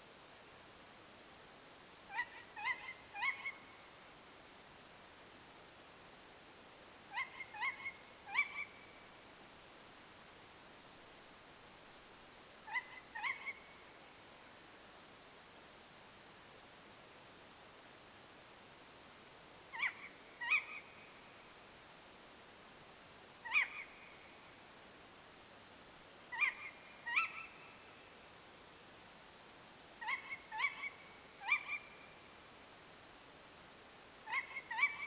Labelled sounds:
Tawny Owl (Strix aluco)